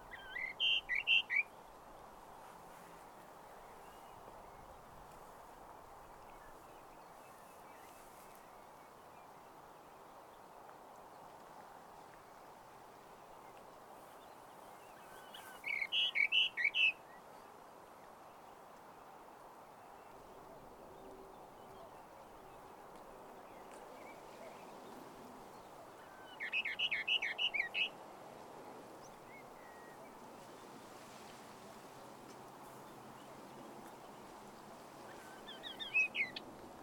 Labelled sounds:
Western Orphean Warbler (Curruca hortensis)
- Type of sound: song